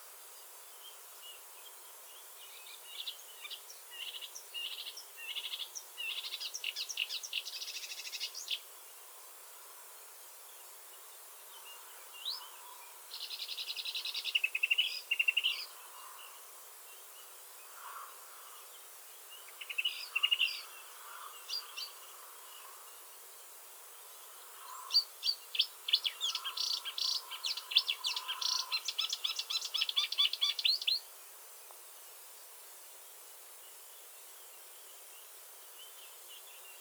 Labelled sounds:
Marsh Warbler (Acrocephalus palustris)